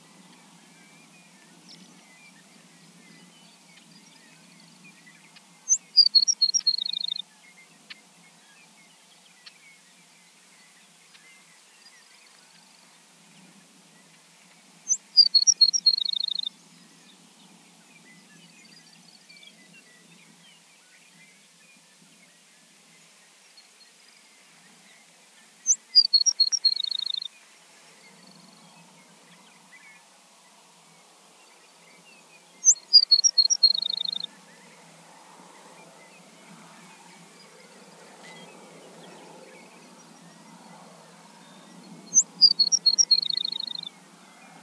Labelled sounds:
Baird's Sparrow (Centronyx bairdii)
- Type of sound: song